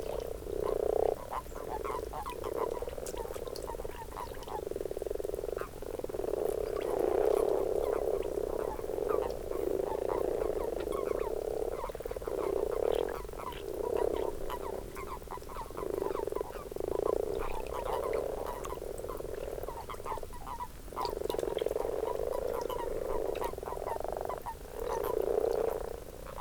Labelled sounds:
Common Frog (Rana temporaria)
- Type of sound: advertisement call